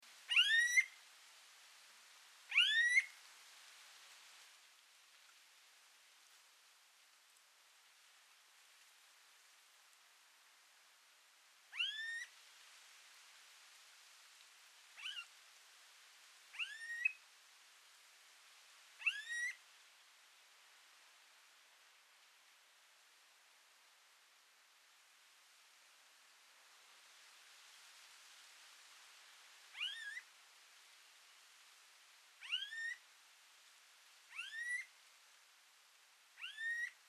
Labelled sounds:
Smooth-billed Ani (Crotophaga ani)
- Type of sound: call
- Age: adult
- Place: Barba Azul Nature Reserve, Beni, Bolivia
- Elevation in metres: 150
- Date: 2021-11-15 09:09
- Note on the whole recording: medium height in a motacu palm island; seemingly a single bird at the moment